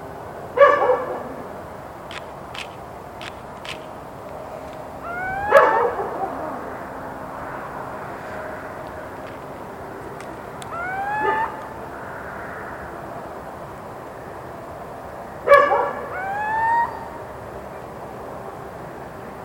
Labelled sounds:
Little Owl (Athene noctua)
- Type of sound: call